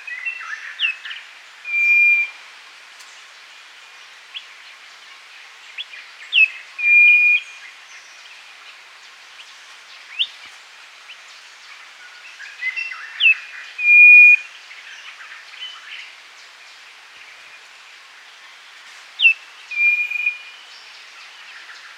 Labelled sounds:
Pale-breasted Illadopsis (Illadopsis rufipennis)
- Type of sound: song